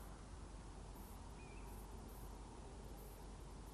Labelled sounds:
Common Ringed Plover (Charadrius hiaticula)
- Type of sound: nocturnal flight call
- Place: Great Britain (near Malmesbury), Wiltshire, England, United Kingdom
- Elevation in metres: 80
- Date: 2021-09-05 01:34
- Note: Single call of ringed plover during noct recording